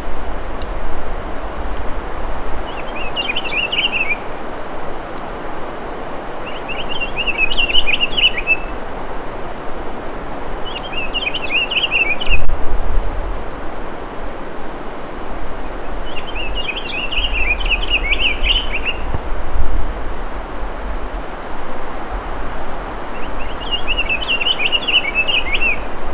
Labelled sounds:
Pine Grosbeak (Pinicola enucleator)
- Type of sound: song